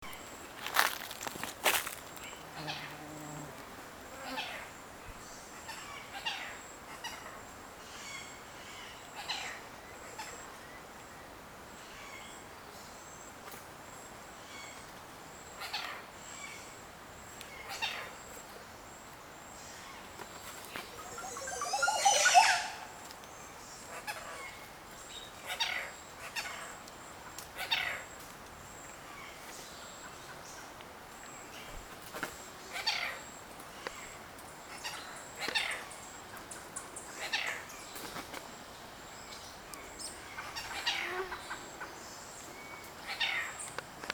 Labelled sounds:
Squirrel Cuckoo (Piaya cayana)
- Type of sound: call
- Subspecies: thermophila
- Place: Lancetilla Botanical Gardens (Tela), Honduras
- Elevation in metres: 30
- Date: 2016-07-14 07:30